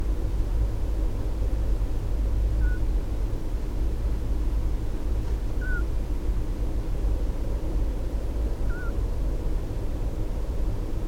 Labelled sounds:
Eurasian Scops Owl (Otus scops)
- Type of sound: nocturnal flight call, song
- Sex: male
- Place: Breisgau-Hochschwarzwald (near Merzhausen), Freiburg, Baden-Württemberg, Germany
- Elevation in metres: 260
- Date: 2019-05-02 01:04
- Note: Olympus LS-11 recorder with a Telinga PRO-X parabolic microphone (MK2). Nocturnal recording. Bird is apparently on migration, just briefly calling (in flight?)